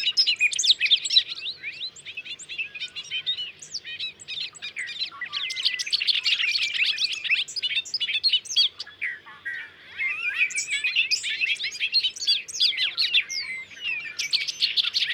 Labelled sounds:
Bobolink (Dolichonyx oryzivorus)
- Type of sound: song